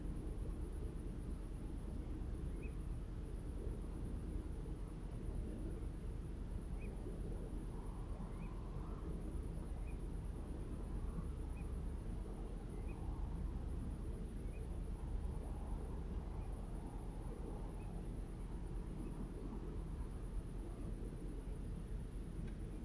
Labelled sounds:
Common Ringed Plover (Charadrius hiaticula)
- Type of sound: nocturnal flight call
- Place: Radenac, Morbihan, Bretagne, France
- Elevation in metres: 100
- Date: 2020-08-07 02:00